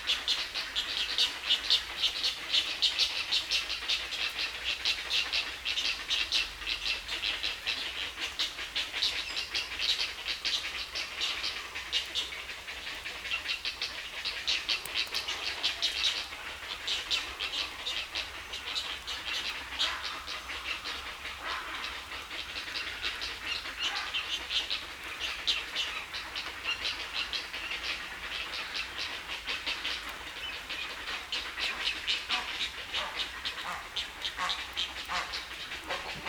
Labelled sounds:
Grey Heron (Ardea cinerea)